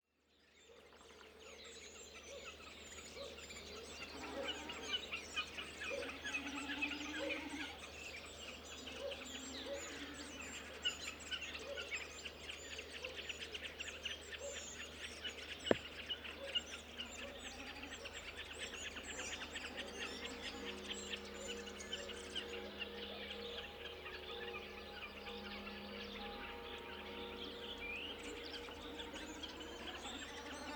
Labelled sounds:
Common Snipe (Gallinago gallinago)
- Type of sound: song
- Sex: male
- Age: adult
- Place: Gmina Białowieża (near Czerlonka), hajnowski, podlaskie, Poland
- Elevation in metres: 150
- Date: 2023-04-09 08:52
- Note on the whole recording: Narewka floodplain marshes, Church bells of Bialowieza village ringing